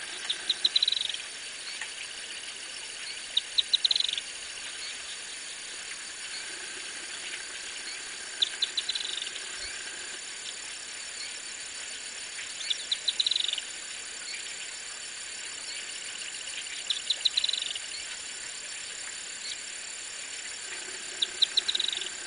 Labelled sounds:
Firewood-gatherer (Anumbius annumbi)
- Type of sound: song
- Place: Cambará do Sul, Rio Grande do Sul, Brazil
- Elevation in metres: 950
- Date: 2011-11-28 07:09